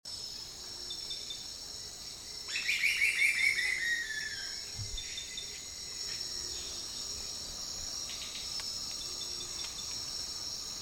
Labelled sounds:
Amazonian Barred Woodcreeper (Dendrocolaptes certhia)
- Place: PNN Chiribiquete, cunaré- Amú, Colombia
- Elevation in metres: 350
- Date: 2001-01-02